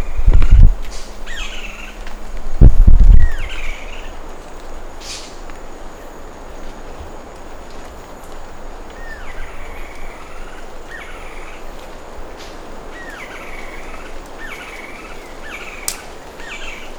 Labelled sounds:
Kofiau Paradise Kingfisher (Tanysiptera ellioti)
- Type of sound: song
- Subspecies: ellioti
- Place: Kofiau, Indonesia
- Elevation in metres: 40
- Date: 2017-03-15